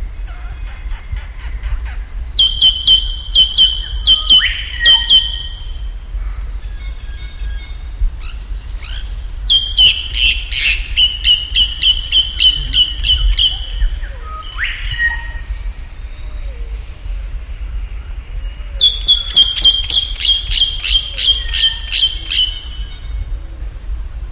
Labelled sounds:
Red-cheeked Parrot (Geoffroyus geoffroyi)
- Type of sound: call